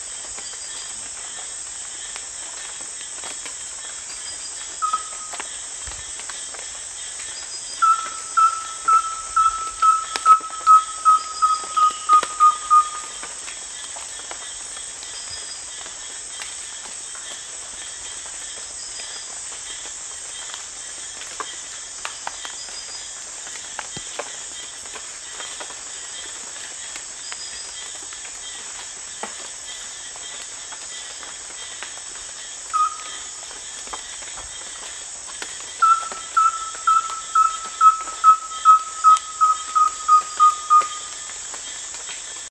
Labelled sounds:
Rusty-belted Tapaculo (Liosceles thoracicus)